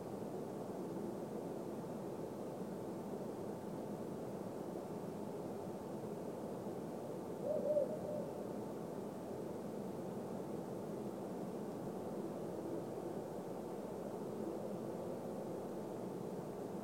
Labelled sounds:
Himalayan Owl (Strix nivicolum)
- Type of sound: song